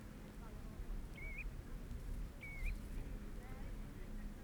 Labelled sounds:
Common Ringed Plover (Charadrius hiaticula)
- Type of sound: call
- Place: Gmina Rydzyna (near Dąbcze), leszczyński, Wielkopolskie, Poland
- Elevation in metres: 90
- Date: 2019-08-26 19:08